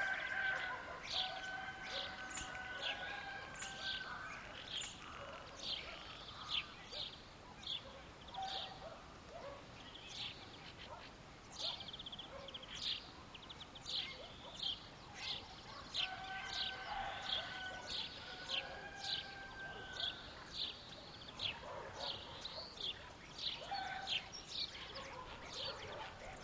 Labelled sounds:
Common Starling (Sturnus vulgaris)
- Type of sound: song